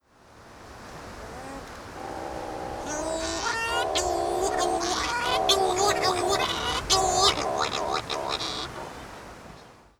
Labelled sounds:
Cory's Shearwater (Calonectris borealis)
- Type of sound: call
- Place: Povoação, São Miguel, Açores, Portugal
- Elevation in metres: 1
- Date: 2015-07-06 23:00
- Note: Calling from a hole right under the cliff